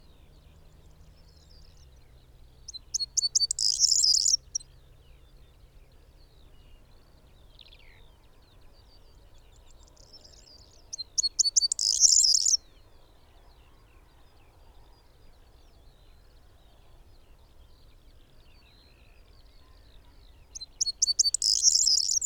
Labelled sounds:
Corn Bunting (Emberiza calandra)
- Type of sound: song
- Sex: male
- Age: adult
- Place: Ryedale District, (near West Lutton), North Yorkshire, England, United Kingdom
- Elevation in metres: 90
- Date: 2021-05-13 06:59
- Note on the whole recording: Corn bunting song ... dpa 4060s in a parabolic to MixPre3 ... background noise